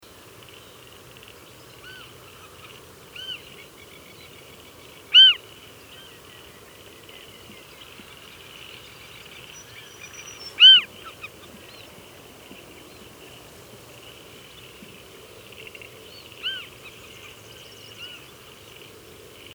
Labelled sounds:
Swamp Harrier (Circus approximans)
- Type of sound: call, flight call
- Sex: male
- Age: adult
- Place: Wesley Vale, Latrobe Council, Tasmania, Australia
- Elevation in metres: 0
- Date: 2019-10-23 09:30